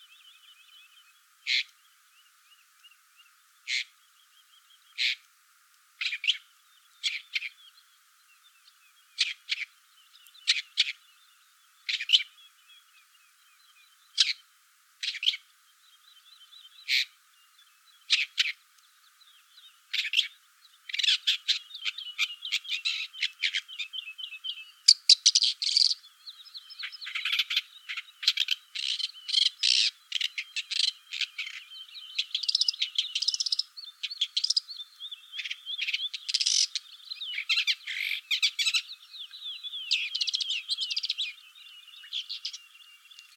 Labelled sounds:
Woodchat Shrike (Lanius senator)
- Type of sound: song